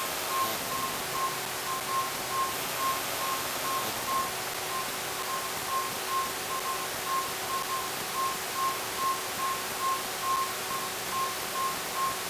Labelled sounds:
Northern Saw-whet Owl (Aegolius acadicus)
- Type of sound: duet